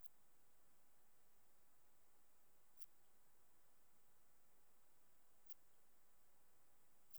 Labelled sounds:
Arabian Sickle Bush-cricke (Phaneroptera sparsa)
- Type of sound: calling song
- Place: (Souss-Massa) 3 km W Tamri, dry hills along N1, 22.III.2019 loc. 2 leg. L. Willemse, B. Odé & R. Felix, Morocco
- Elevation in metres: 40
- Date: 2019-03-22 20:30